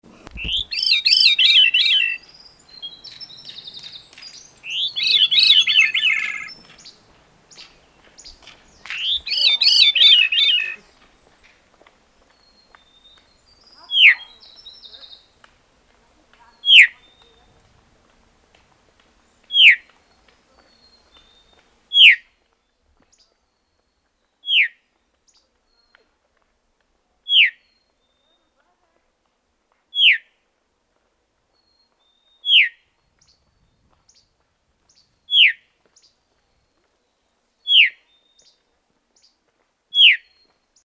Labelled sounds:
Veery (Catharus fuscescens)
- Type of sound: call, song
- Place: Clingman's Dome, Great Smoky Mountains National Park, North Carolina, United States
- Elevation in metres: 2000
- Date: 2013-06-12 08:00
- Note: Singing from Fraser Fir next to the trail